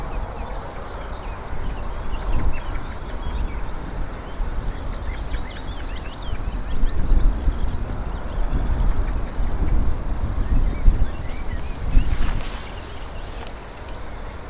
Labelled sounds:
Common Grasshopper Warbler (Locustella naevia)
- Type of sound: song
- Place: Nigg RSPB, Highland Council, Scotland, United Kingdom
- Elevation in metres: 0
- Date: 2021-05-12 17:30